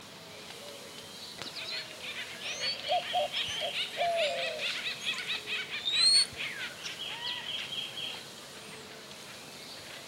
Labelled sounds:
Bronzed Cowbird (Molothrus aeneus)
- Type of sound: song
- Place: Cerro de San Juan, Nayarit, Mexico
- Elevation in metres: 1000
- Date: 2002-04-06 10:00
- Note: ID certainty 100%. (Archiv. tape 147 side B track 4 seq. A)